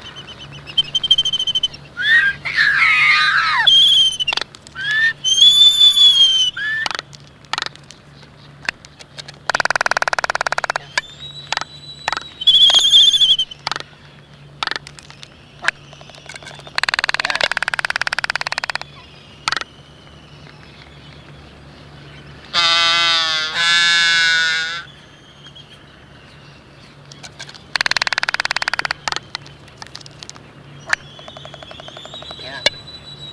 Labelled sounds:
Laysan Albatross (Phoebastria immutabilis)